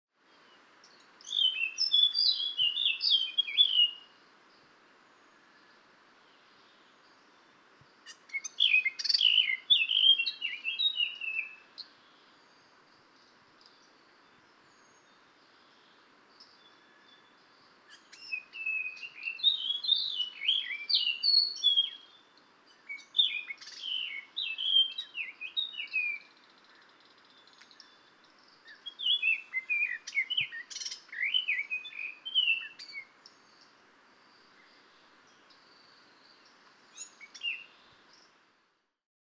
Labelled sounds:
Spot-throat (Modulatrix stictigula)
- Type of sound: song
- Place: Magamba forest reserve, Tanga, Tanzania
- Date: 2019-11-02 09:00